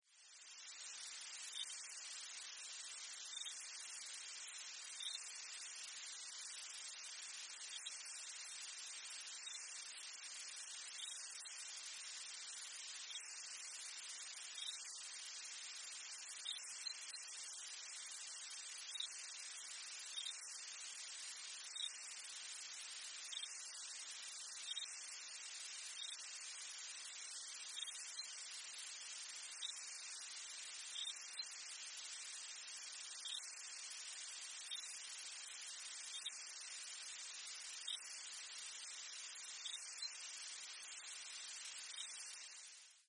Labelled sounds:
Common Chaffinch (Fringilla coelebs)
- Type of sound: call
- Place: Bernkastel-Wittlich (near Bernkastel-Kues), Rheinland-Pfalz, Germany
- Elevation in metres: 260
- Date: 2018-07-22 09:00